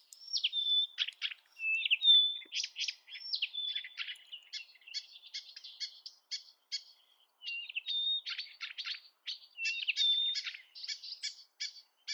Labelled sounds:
Blyth's Reed Warbler (Acrocephalus dumetorum)
- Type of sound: song